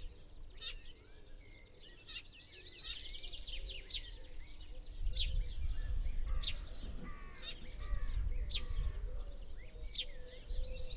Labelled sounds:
Eurasian Tree Sparrow (Passer montanus)
- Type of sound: call